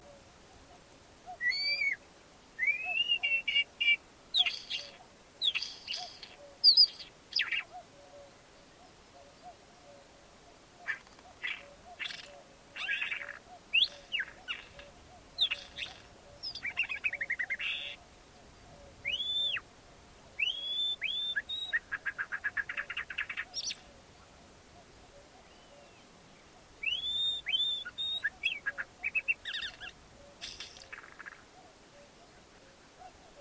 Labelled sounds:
Isabelline Wheatear (Oenanthe isabellina)
- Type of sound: imitation, song
- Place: Erdene, Töv, Mongolia
- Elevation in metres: 1600
- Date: 2017-06-01 08:00